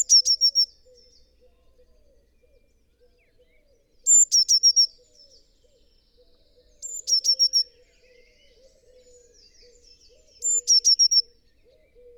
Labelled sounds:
Eurasian Blue Tit (Cyanistes caeruleus)
- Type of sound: song